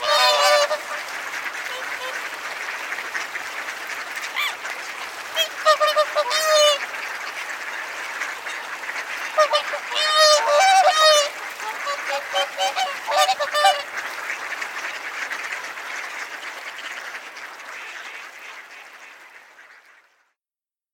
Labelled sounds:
Whooper Swan (Cygnus cygnus)
- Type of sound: call